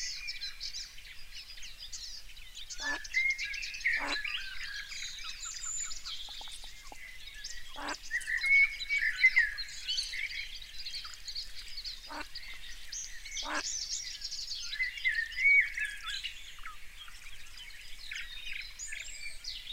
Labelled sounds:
Mallard (Anas platyrhynchos)
- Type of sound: call